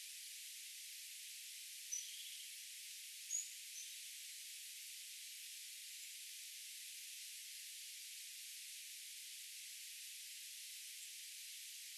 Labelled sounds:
European Crested Tit (Lophophanes cristatus)
- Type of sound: call